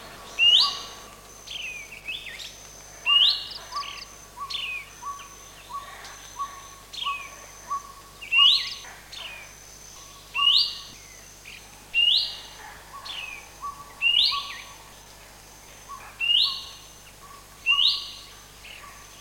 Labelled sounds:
Ferruginous Babbler (Pellorneum bicolor)
- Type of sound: call, subsong
- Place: Khao Nor Chu Chi, Krabi, Thailand
- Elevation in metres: 70
- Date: 1988-04-21 07:00
- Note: Two in lower storey, in tall, old secondary forest along logging road. Including part of song